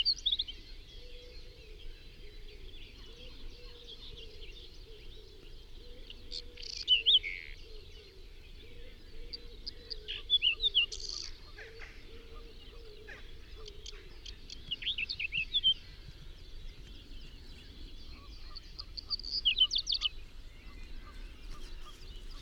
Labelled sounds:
Whinchat (Saxicola rubetra)
- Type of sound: song